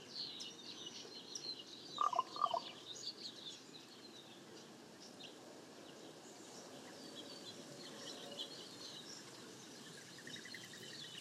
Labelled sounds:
Northern Raven (Corvus corax)
- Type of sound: call